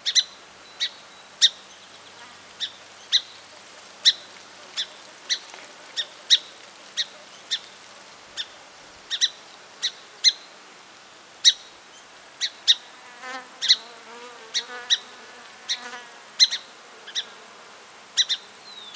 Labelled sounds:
Song Sparrow (Melospiza melodia)
- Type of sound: call